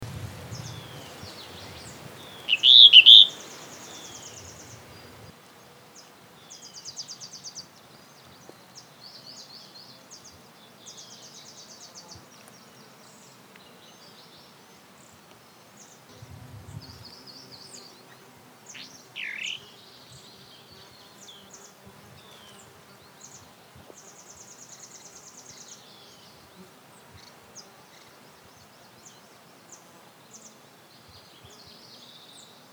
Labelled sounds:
Firethroat (Calliope pectardens)
- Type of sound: song
- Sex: male
- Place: Longcanggou, Yingjing, Sichuan, China
- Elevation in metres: 2300
- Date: 2013-05-26 16:58
- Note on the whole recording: Male singing in a small ravine, in response to playback. This is two cuts joined together, the first song phrase being from one cut, the others from the next cut